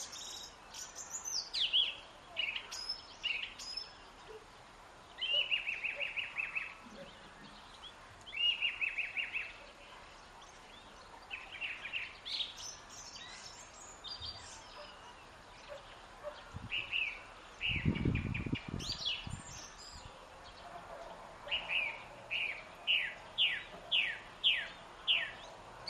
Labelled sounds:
Song Thrush (Turdus philomelos)
- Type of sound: song